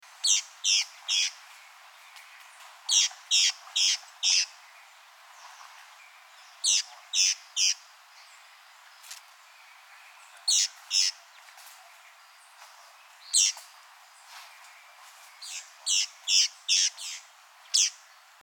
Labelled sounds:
Star-throated Antwren (Rhopias gularis)
- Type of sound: call
- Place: Road just before entrance Itatiaia NP, Brazil
- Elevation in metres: 700
- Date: 2010-08-31 07:13
- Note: Calls of a pair, birds seen